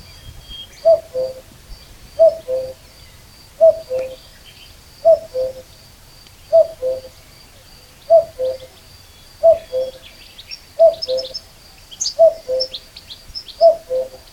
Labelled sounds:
Common Cuckoo (Cuculus canorus)
- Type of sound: song